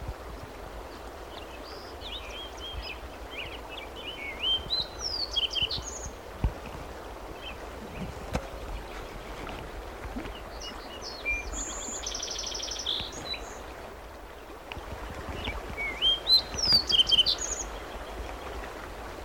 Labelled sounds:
Song Sparrow (Melospiza melodia)